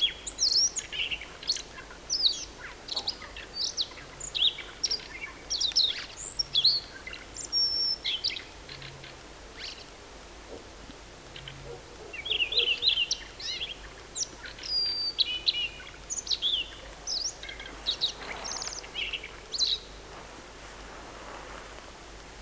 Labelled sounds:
Siberian Rubythroat (Calliope calliope)
- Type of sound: song